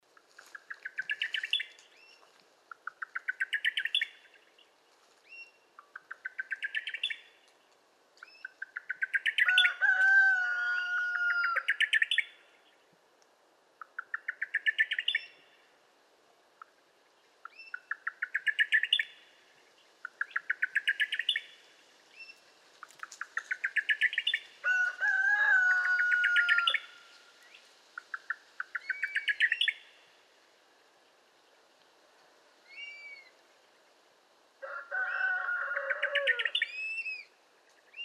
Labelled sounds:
Buff-collared Nightjar (Antrostomus ridgwayi)
- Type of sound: song
- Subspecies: ridgwayi
- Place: Rancho Santa Barbara, Sonora, Mexico
- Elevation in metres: 1200
- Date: 2018-05-11 04:57